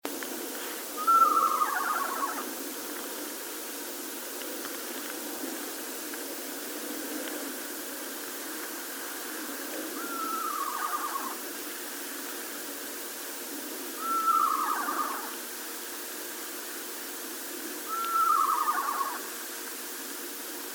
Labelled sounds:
Eastern Screech Owl (Megascops asio)
- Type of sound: song
- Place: Drew University, Madison, Morris County, NJ, United States
- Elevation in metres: 100
- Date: 1992-03-19
- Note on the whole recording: Agitated song (in response to whistled imitation), followed by 'normal' song after about 2:19. Two birds, higher-pitched bird on mic more (female?)